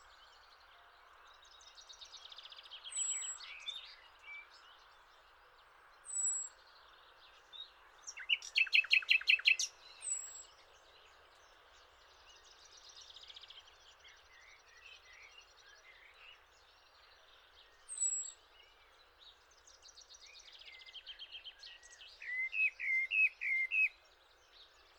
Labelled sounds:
Common Nightingale (Luscinia megarhynchos)